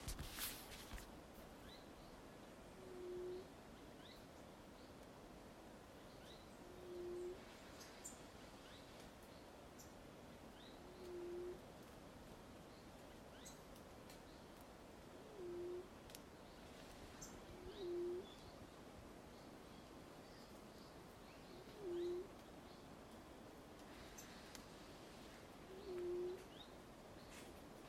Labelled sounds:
Ruddy Quail-Dove (Geotrygon montana)
- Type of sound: call
- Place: San RAMON, Santa Rosa de Cabal, Risaralda, Colombia
- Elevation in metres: 1900
- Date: 2020-03-11 11:00